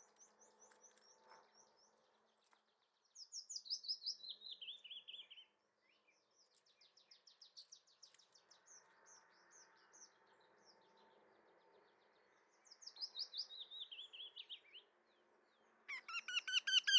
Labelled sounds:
Eurasian Wryneck (Jynx torquilla)